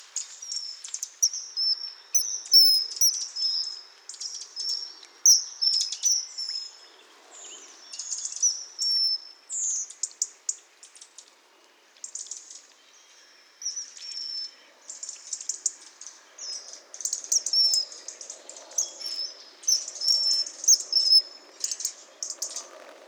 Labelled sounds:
Common Kingfisher (Alcedo atthis)
- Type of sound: call
- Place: Herblay, Val-d'Oise, Île-de-France, France
- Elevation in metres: 20
- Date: 2021-12-19 09:00